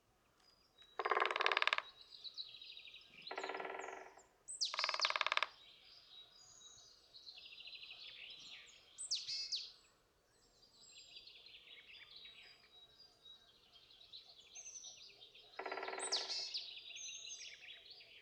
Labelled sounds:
Lesser Spotted Woodpecker (Dryobates minor)
- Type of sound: drumming